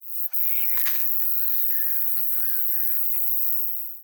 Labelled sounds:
Persian Shearwater (Puffinus persicus)
- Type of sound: call
- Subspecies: temptator
- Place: Fomboni, Mwali, Comoros
- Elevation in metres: 460
- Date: 2012-11-11 19:30